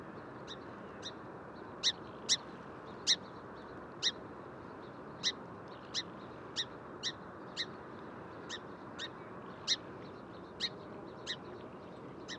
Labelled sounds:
Song Sparrow (Melospiza melodia)
- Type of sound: call
- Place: Jerico Beach, British Columbia, Canada
- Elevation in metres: 0
- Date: 2019-11-14 11:30